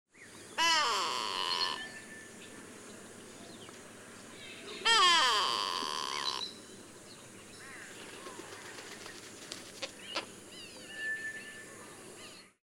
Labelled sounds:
Grey Go-away-bird (Crinifer concolor)
- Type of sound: call
- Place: Shakawe River Lodge area, Botswana
- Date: 2016-11-20 17:00